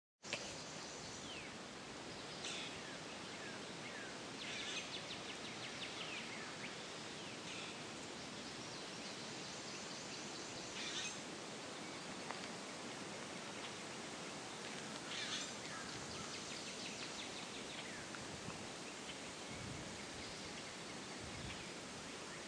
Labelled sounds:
Common Grackle (Quiscalus quiscula)
- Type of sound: song
- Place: Wappanocca (near Turrell), Crittenden County, Arkansas, United States
- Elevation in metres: 70
- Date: 2015-05-21 08:00
- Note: Heard high in dead tree. Observed with other birds